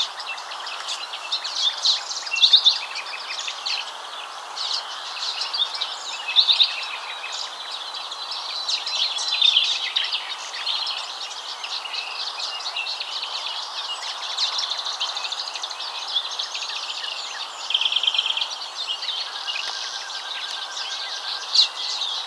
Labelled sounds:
Common Waxbill (Estrilda astrild)